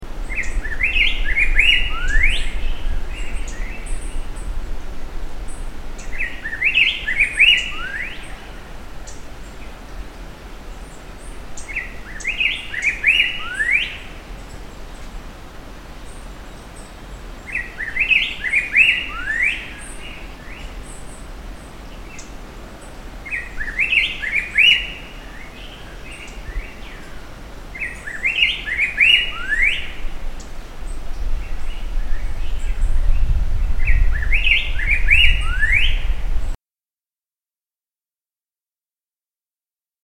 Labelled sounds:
Yellow Grosbeak (Pheucticus chrysopeplus)
- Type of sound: song
- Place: Mexico, Chiapas El Triunfo
- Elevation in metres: 1900
- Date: 2012-02-28